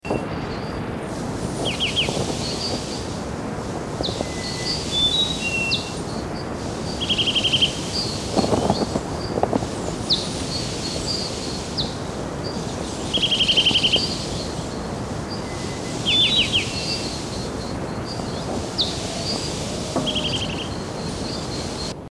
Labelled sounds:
Thick-billed Euphonia (Euphonia laniirostris)
- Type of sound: call
- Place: Utuana, near Sozoranga, Loja, Ecuador
- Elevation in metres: 2000
- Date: 1991-02-05
- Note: Previously published on AVoCet as AV10233. Certainty: 100%. ID determined by: not specifically indicated; recordist normally sees birds recorded and indicates if any question; matches some XC cuts. GPS: xeno-canto